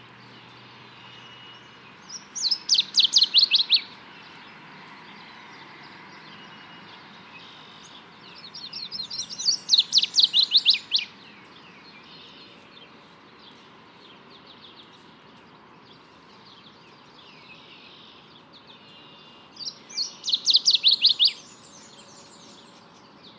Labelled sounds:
Northern Waterthrush (Parkesia noveboracensis)
- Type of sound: song